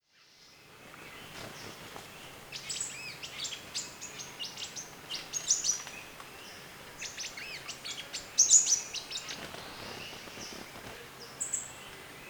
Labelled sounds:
Crimson Sunbird (Aethopyga siparaja)
- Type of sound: call, song
- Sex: female, male
- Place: Khlong Suan, Khlong Saeng Wildlife Sanctuary, Suratthani Province, Thailand
- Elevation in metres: 110
- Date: 2016-03-09 09:25
- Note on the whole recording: Male eclipse and female, mobbing response to playback of Ashy Drongo